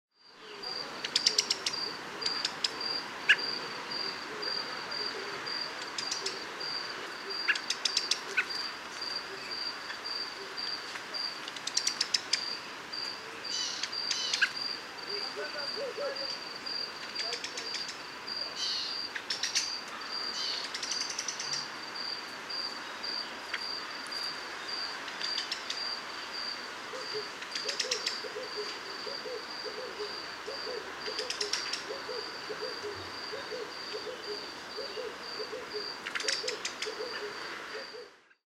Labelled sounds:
Abyssinian Thrush (Turdus abyssinicus)
- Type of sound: call
- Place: Negash lodge, Ethiopia
- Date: 2015-12-21 6:30